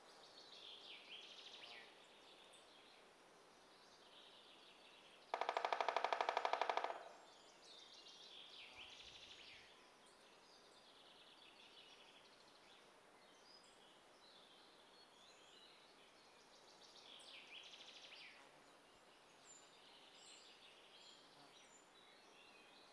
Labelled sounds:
Eurasian Three-toed Woodpecker (Picoides tridactylus)
- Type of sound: drumming